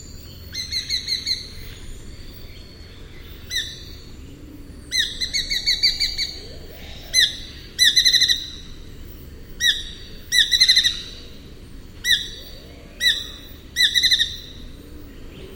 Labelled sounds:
Vinous-breasted Sparrowhawk (Accipiter rhodogaster)
- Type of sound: call
- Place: Sulawesi: Tangkoko hills, Indonesia
- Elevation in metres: 90
- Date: 2017-08-05 07:30